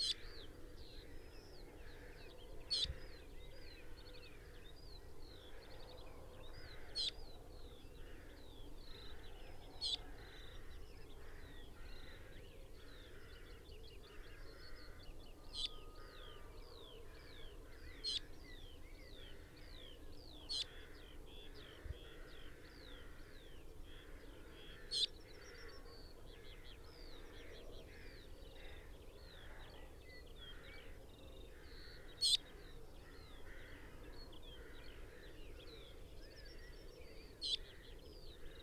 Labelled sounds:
Corn Bunting (Emberiza calandra)
- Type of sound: call